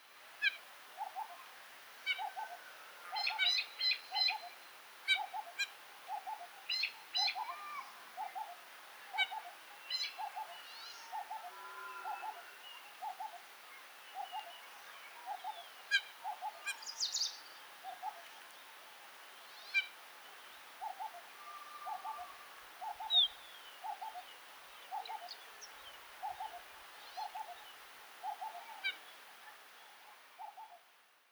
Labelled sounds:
Mosque Swallow (Cecropis senegalensis)
- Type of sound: call
- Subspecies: senegalensis
- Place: Inselberg SE of Garoua, Bénoué, North, Cameroon
- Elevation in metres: 300
- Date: 2017-06-11 10:30
- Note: Grey-backed Camaroptera calling prominently during first 10 secs of the recording